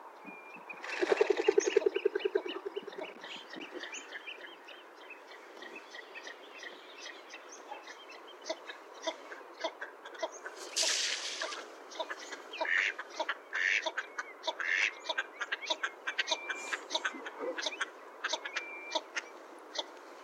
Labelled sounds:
Northern Shoveler (Spatula clypeata)
- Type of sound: flight call, song
- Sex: male
- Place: TISNES, TROMSØ, Norway
- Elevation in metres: 3
- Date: 2017-05-25 08:30
- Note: Telinga H5 2 males and one female